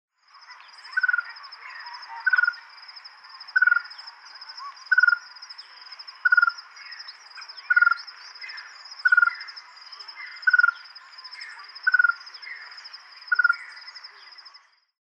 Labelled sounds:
Red-fronted Tinkerbird (Pogoniulus pusillus)
- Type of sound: call
- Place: Debre Libanos Monastery, Ethiopia
- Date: 2015-11-30 16:30